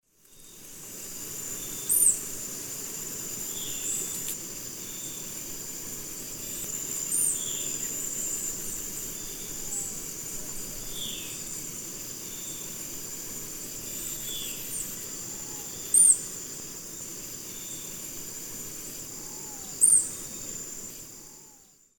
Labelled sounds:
Golden-collared Honeycreeper (Iridophanes pulcherrimus)
- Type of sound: call
- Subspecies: pulcherrimus
- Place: Napo: Pacto Sumaco road, Ecuador
- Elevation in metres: 1300